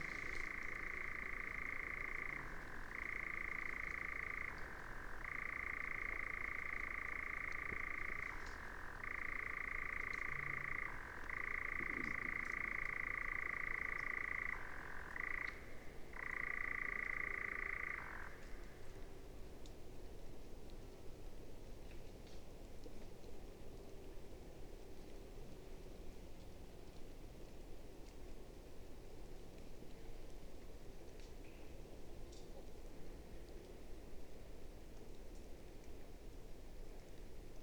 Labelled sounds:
European Nightjar (Caprimulgus europaeus)
- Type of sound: call, song
- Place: Rörsby, Uppsala, Uppsala län, Sweden
- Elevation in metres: 30
- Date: 2023-06-12 00:17